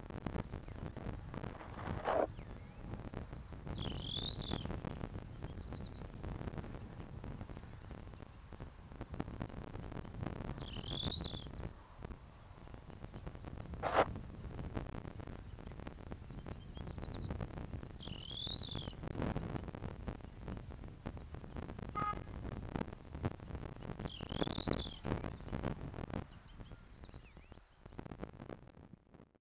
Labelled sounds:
Yemen Serin (Crithagra menachensis)
- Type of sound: call?